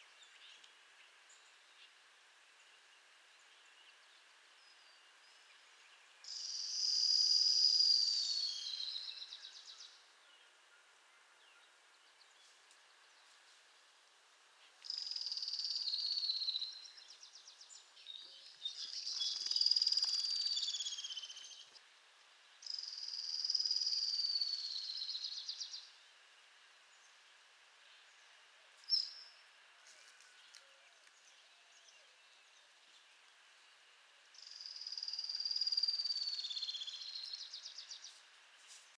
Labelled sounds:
White-striped Woodcreeper (Lepidocolaptes leucogaster)